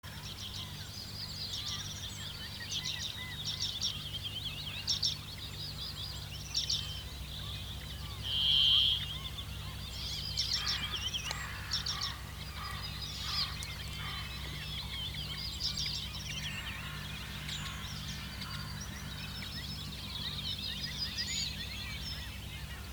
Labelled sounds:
Arctic Redpoll (Acanthis hornemanni)
- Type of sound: flight call
- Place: Zapolyarnyy rayon, Nenetskiy, Russian Federation
- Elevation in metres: 0
- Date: 2017-06-22 22:30